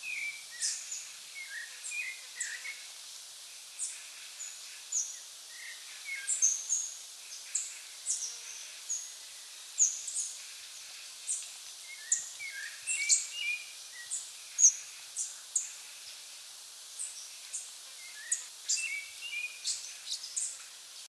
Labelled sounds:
Red-legged Honeycreeper (Cyanerpes cyaneus)
- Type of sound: call
- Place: Estação Ecológica de Murici, Murici, Alagoas, Brazil
- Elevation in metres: 550
- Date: 2019-02-25 11:40